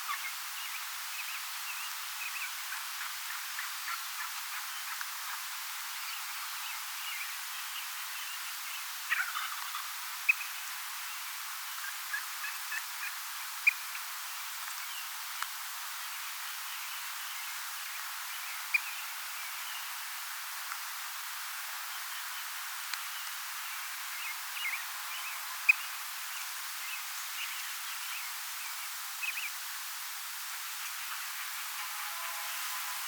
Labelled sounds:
Ash-throated Flycatcher (Myiarchus cinerascens)
- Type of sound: call